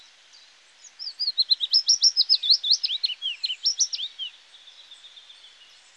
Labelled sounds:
Willow Warbler (Phylloscopus trochilus)
- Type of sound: song
- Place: Gmina Szczawnica (near Szczawnica), nowotarski, małopolskie, Poland
- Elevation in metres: 550
- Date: 2018-06-03 09:00